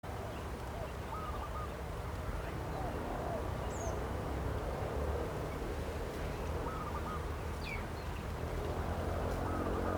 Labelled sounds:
Red-throated Pipit (Anthus cervinus)
- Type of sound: flight call
- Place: Tambon Mae Win, อำเภอ แม่วาง, Chang Wat Chiang Mai, Thailand
- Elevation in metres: 420
- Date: 2018-11-18 11:00